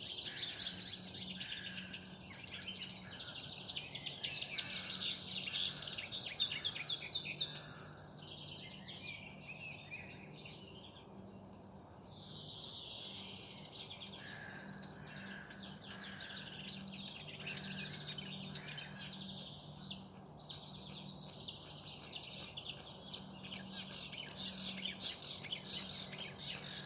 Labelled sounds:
Marsh Warbler (Acrocephalus palustris)
- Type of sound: song